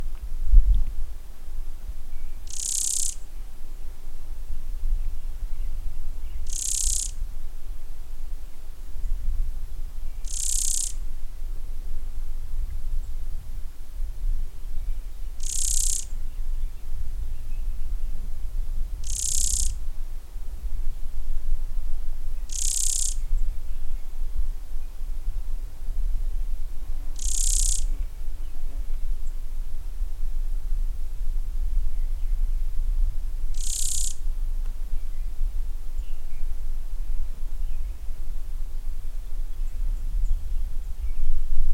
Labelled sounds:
Crescent-chested Warbler (Oreothlypis superciliosa)
- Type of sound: call
- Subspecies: palliata
- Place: La Cumbre, Cerro San Felipe, Oaxaca, Mexico
- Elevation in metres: 2700
- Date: 2007-05-29 07:30